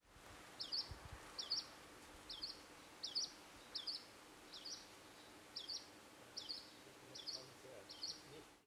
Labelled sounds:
Hume's Leaf Warbler (Phylloscopus humei)
- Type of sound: call
- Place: Gårdby, Mörbylånga Municipality, Kalmar län, Sweden
- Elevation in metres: 10
- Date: 2021-11-15 13:00